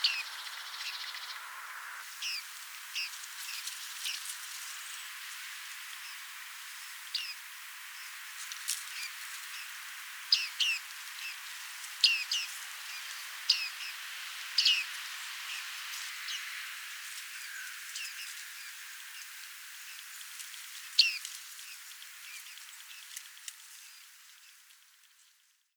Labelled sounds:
Bearded Reedling (Panurus biarmicus)
- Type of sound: call